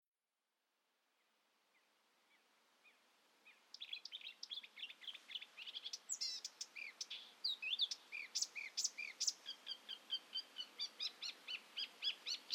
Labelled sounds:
Marsh Warbler (Acrocephalus palustris)
- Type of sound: song
- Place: Groningen, Groningen, Groningen, Netherlands
- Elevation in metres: 0
- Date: 2017-06-22 00:00